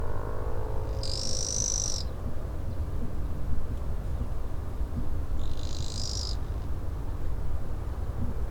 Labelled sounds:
Bay-capped Wren-Spinetail (Spartonoica maluroides)
- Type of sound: song
- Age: adult
- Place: Colón, Departamento Colón, Entre Ríos, Argentina
- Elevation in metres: 0
- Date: 2020-06-13 16:30